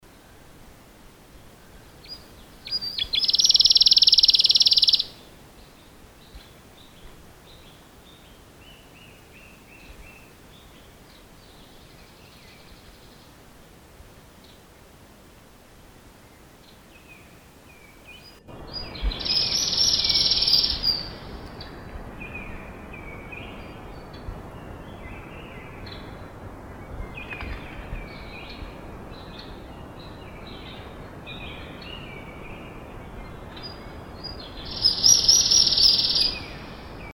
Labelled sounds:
Barratt's Warbler (Bradypterus barratti)
- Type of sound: song
- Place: Magoebaskloof, South Africa
- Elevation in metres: 1600
- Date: 2013-09-25 09:30